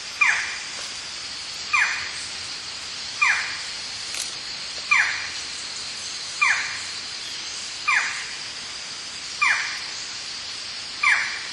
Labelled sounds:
Barred Forest Falcon (Micrastur ruficollis)
- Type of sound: call